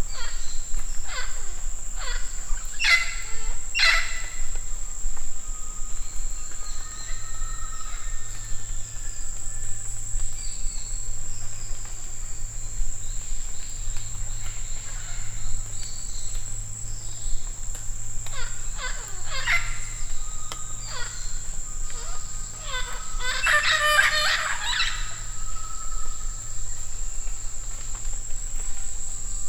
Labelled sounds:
Southern Mealy Amazon (Amazona farinosa)
- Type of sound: song